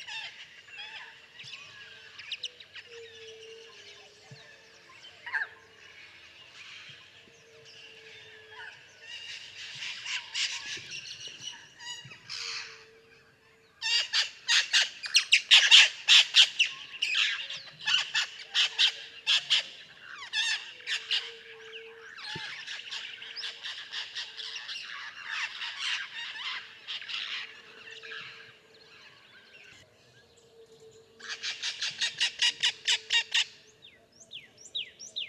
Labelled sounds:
White-fronted Amazon (Amazona albifrons)
- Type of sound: call